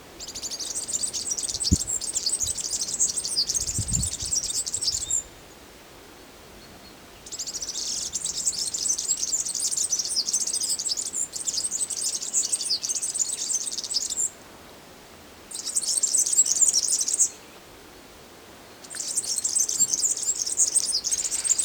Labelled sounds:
European Serin (Serinus serinus)
- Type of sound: song
- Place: Redondo, Redondo Municipality, Évora District, Portugal
- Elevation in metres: 348
- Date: 2014-03-18 14:00